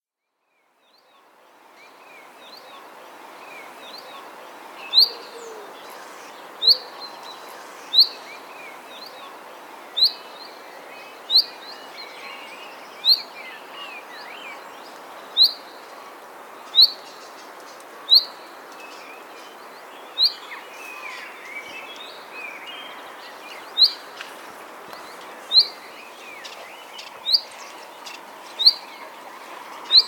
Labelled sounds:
Common Chaffinch (Fringilla coelebs)
- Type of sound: call
- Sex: male
- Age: adult
- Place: Palazzolo sull'Oglio, Provincia di Brescia, Lombardia, Italy
- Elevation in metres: 150
- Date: 2021-03-13 17:29